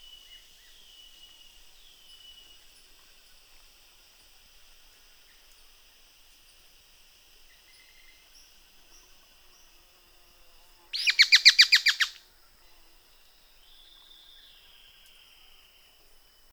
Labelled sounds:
Black Manakin (Xenopipo atronitens)
- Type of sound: call